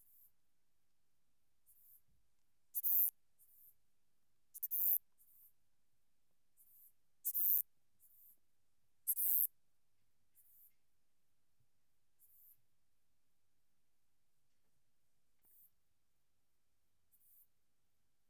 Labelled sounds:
Ephippiger diurnus
- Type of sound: calling song